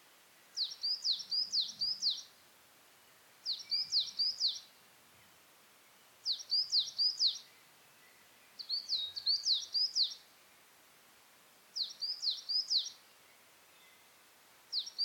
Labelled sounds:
Coal Tit (Periparus ater)
- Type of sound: song